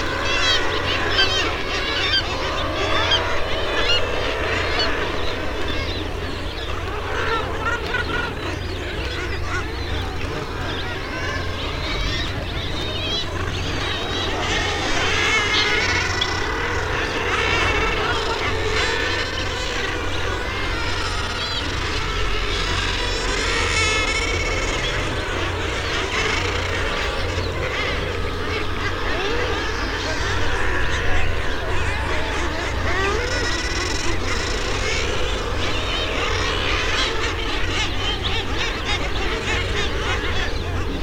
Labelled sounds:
Common Murre (Uria aalge)
- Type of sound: call